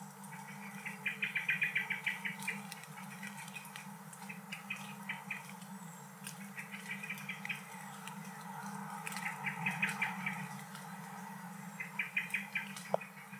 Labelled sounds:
Common Blackbird (Turdus merula)
- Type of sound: call